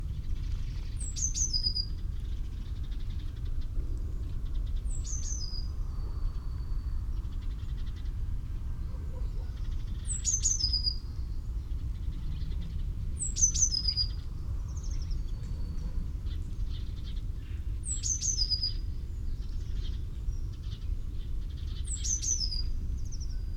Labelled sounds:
Eurasian Blue Tit (Cyanistes caeruleus)
- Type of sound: call
- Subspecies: obscurus
- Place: Ryedale District (near Helperthorpe), North Yorkshire, England, United Kingdom
- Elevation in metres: 80
- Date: 2009-02-03